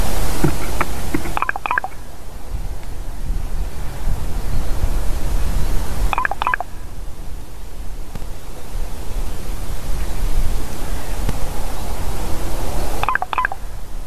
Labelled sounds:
Northern Raven (Corvus corax)
- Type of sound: call
- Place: Vecpils pagasts, Durbe Municipality, Latvia
- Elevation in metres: 70
- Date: 2022-10-31 10:31